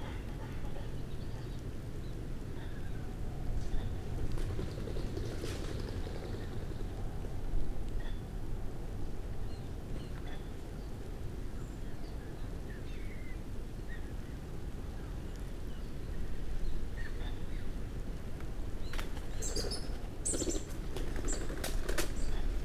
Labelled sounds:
Common Pheasant (Phasianus colchicus)